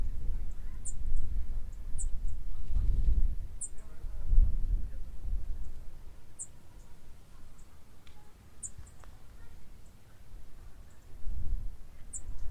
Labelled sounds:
Cirl Bunting (Emberiza cirlus)
- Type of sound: call
- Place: Baix Camp (near Vilaplana), Tarragona, Catalunya, Spain
- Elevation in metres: 1000
- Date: 2020-08-09 09:00